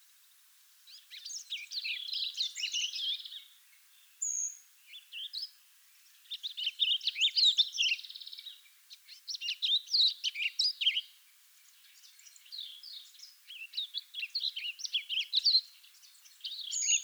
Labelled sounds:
Warbling Vireo (Vireo gilvus)
- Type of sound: subsong